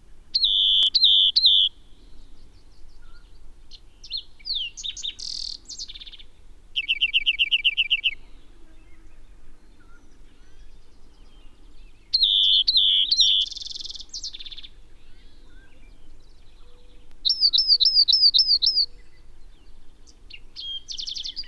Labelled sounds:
Rock Wren (Salpinctes obsoletus)
- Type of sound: song